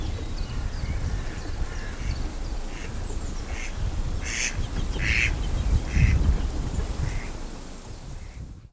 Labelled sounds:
Mallard (Anas platyrhynchos)
- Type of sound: flight call
- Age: adult
- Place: Niton, Isle of Wight, England, United Kingdom
- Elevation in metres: 90
- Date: 2021-04-16 08:55